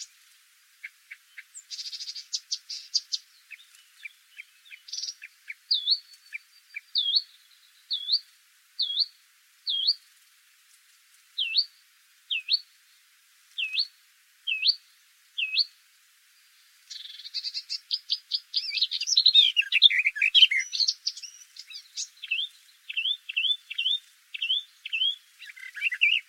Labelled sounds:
Marsh Warbler (Acrocephalus palustris)
- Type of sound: song